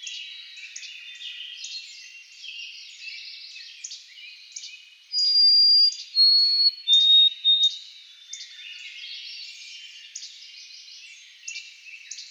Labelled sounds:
White-throated Sparrow (Zonotrichia albicollis)